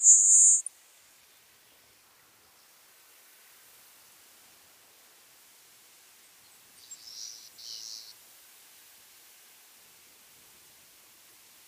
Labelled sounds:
LeConte's Sparrow (Ammospiza leconteii)
- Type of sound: song